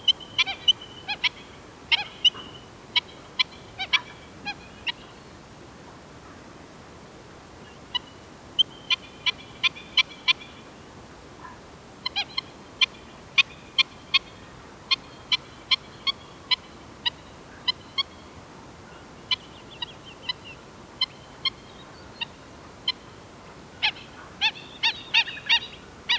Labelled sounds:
Black-winged Stilt (Himantopus himantopus)